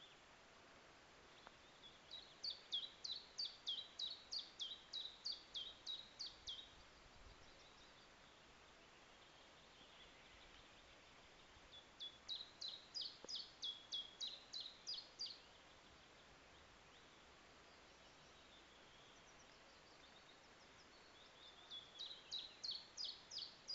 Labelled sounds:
Common Chiffchaff (Phylloscopus collybita)
- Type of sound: song